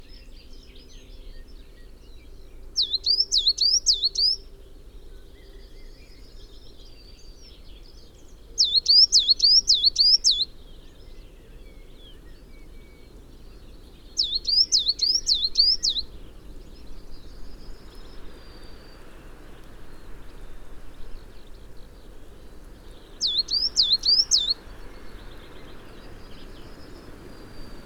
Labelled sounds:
Coal Tit (Periparus ater)
- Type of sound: song
- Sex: male
- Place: Ryedale District (near Helperthorpe), North Yorkshire, England, United Kingdom
- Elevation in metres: 80
- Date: 2013-05-01 07:16
- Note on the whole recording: Coal tit call ... not filtered ... parabolic ... windy